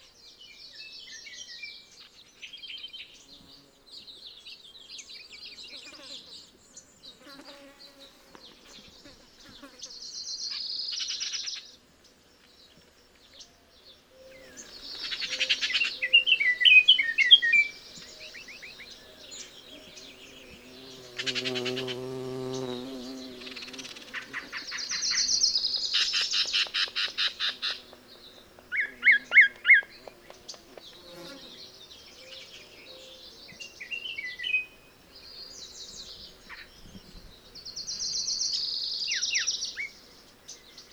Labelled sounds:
Yellow-breasted Chat (Icteria virens)